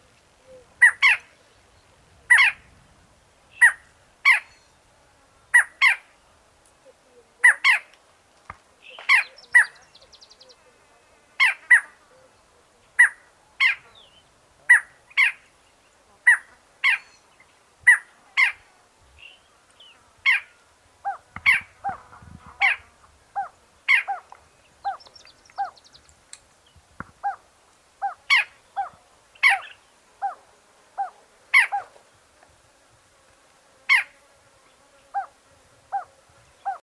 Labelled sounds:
Black-throated Barbet (Tricholaema melanocephala)
- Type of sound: call